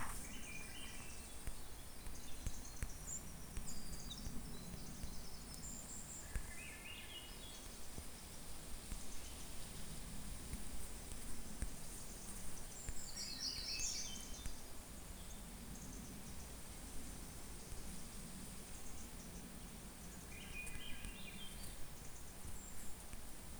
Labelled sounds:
Swainson's Thrush (Catharus ustulatus)
- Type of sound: song
- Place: Les Laurentides Regional County Municipality (near Mont-Tremblant), Laurentides, Quebec, Canada
- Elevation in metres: 650
- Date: 2023-07-14 11:00
- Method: in the hand